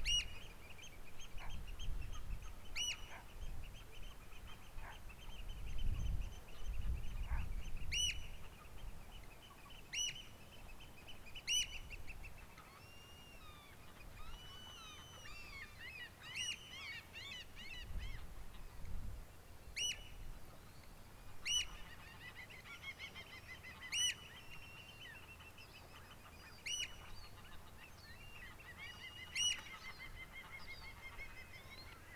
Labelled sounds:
Eurasian Oystercatcher (Haematopus ostralegus)
- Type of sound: call